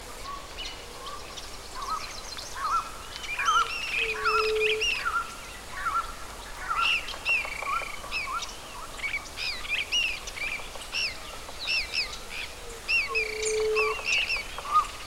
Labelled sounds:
Long-tailed Wood Partridge (Dendrortyx macroura)
- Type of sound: song
- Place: Volcán del Fuego, Jalisco, Mexico
- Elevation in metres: 1200
- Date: 2002-03-26 08:00
- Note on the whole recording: ID certainty 100%. (Archiv. tape 142 side A track 20 seq. C)